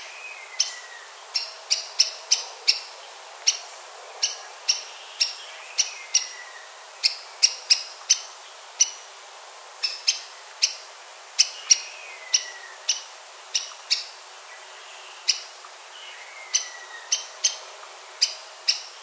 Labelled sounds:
Downy Woodpecker (Dryobates pubescens)